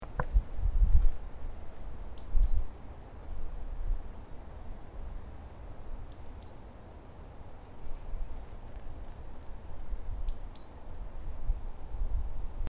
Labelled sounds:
Great Tit (Parus major)
- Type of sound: call
- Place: Great Britain, Rutland, England, United Kingdom
- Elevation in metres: 100
- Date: 2020-12-27 11:00